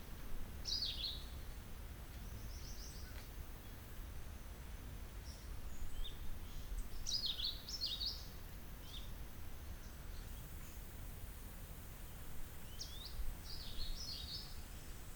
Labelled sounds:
Lesser Greenlet (Pachysylvia decurtata)
- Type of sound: song
- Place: Pipeline Road, Soberania National Park, Panama
- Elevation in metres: 70
- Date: 2017-03-23 09:12
- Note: One-element (0:00, 0:13) and two-element (0:07) songs. Recording was edited to delete about 1 minute between songs